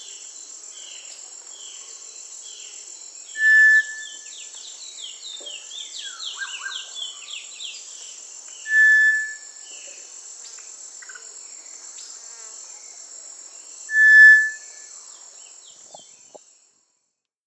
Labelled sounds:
Cinereous Tinamou (Crypturellus cinereus)
- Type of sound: song